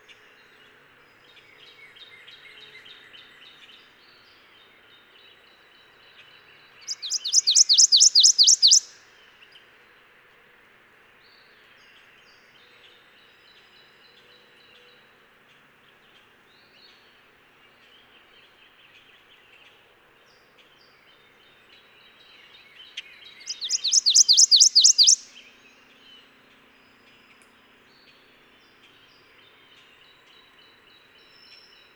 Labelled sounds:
Prothonotary Warbler (Protonotaria citrea)
- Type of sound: song